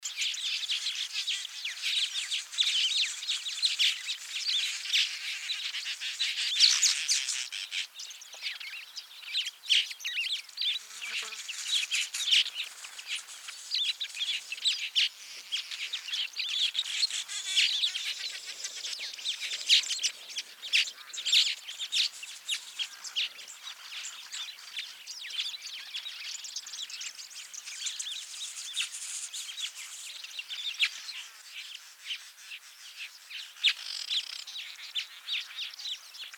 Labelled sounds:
Cape Weaver (Ploceus capensis)
- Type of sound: call, song
- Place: Malmesbury, West Coast DC, Western Cape, South Africa
- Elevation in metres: 40
- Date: 2019-10-20 09:45